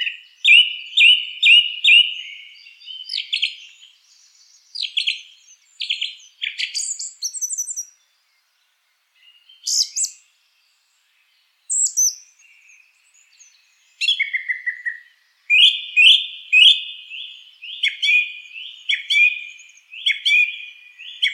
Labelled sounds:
Song Thrush (Turdus philomelos)
- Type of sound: song